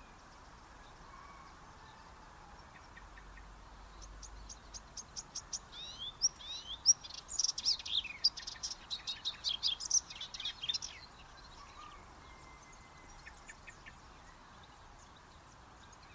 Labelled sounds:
Melodious Warbler (Hippolais polyglotta)
- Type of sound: song